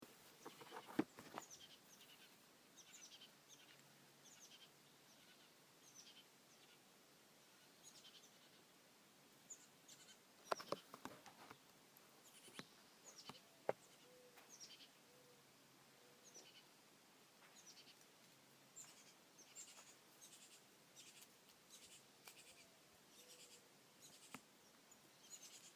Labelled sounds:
Oak Titmouse (Baeolophus inornatus)
- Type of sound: call
- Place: Poway, San Diego County, California, United States
- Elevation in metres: 200
- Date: 2016-05-22 18:43
- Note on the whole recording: The weather had toned down by this time, as well as the human activity, so it was very quiet by this time, but even with four individuals calling together, they were still remarkably silent. There were presumably two adults and two juveniles in the oak tree towering over the recording location, but the actual ages remain unknown. Today marked the largest number of Oak Titmouse I have seen together in one spot, with this recording capturing four together